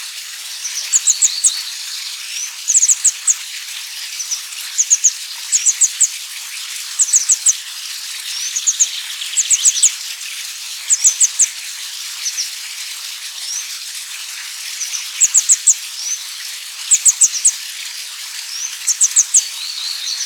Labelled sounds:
Grey Wagtail (Motacilla cinerea)